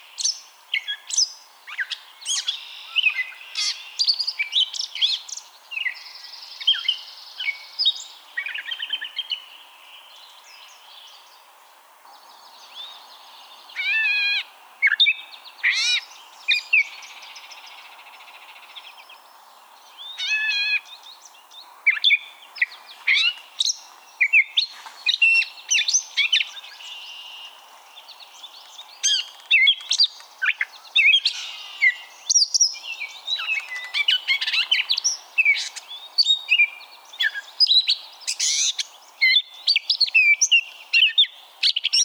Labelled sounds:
Grey Catbird (Dumetella carolinensis)
- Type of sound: song